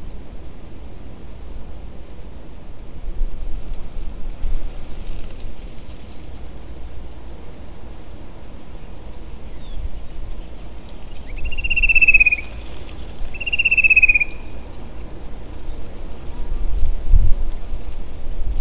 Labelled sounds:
Fan-tailed Cuckoo (Cacomantis flabelliformis)
- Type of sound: song